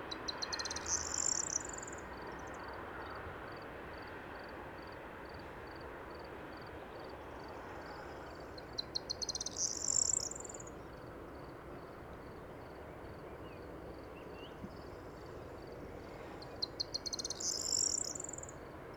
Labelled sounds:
Corn Bunting (Emberiza calandra)
- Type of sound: song